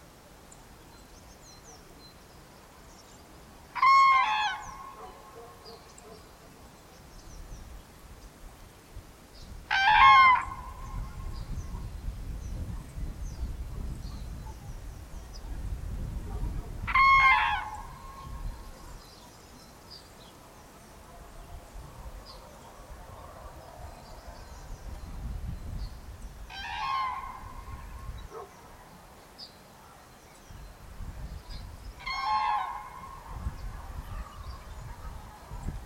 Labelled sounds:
Common Crane (Grus grus)